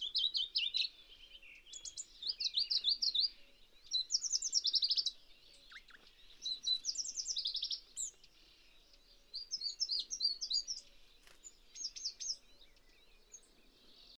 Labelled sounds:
Pallas's Leaf Warbler (Phylloscopus proregulus)
- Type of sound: song